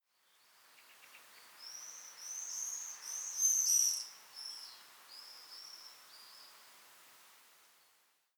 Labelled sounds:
Common Swift (Apus apus)
- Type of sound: flight call
- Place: Gmina Ustrzyki Dolne (near Brzegi Dolne), bieszczadzki, Województwo podkarpackie, Poland
- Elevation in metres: 440
- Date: 2020-07-25 07:30